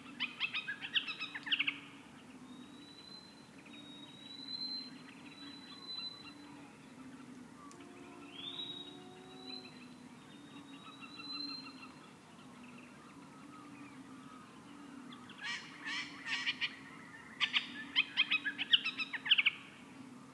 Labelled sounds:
Purple-gaped Honeyeater (Lichenostomus cratitius)